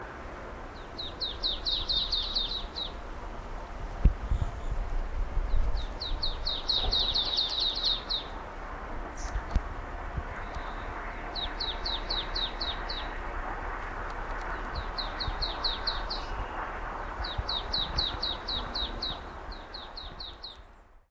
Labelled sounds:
Marsh Tit (Poecile palustris)
- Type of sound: Song
- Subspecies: hellmayri
- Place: ganghwa island, South Korea
- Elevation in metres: 60
- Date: 2012-01-14